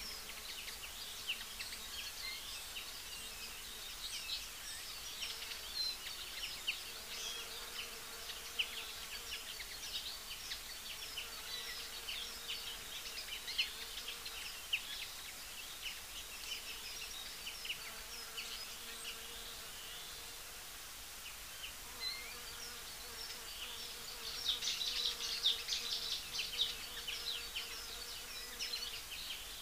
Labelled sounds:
Common Linnet (Linaria cannabina)